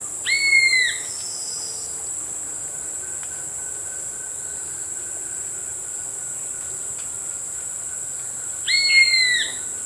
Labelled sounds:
Black-and-yellow Broadbill (Eurylaimus ochromalus)
- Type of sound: call
- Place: Menanggol tributary, Lower Kinabatangan River, Sabah, Borneo, Malaysia
- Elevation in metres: 0
- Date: 2009-07-16 16:20